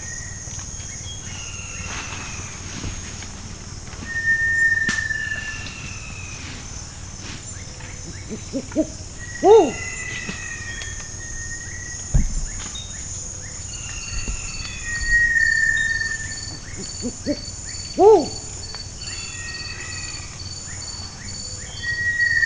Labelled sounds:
Black-banded Owl (Strix huhula)
- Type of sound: song